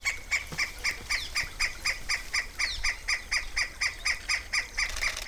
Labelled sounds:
Sirkeer Malkoha (Taccocua leschenaultii)
- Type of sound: alarm call
- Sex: male
- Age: adult
- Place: Kaladungi, Nainital, Uttarakhand, India
- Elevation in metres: 400
- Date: 2020-03-15 15:15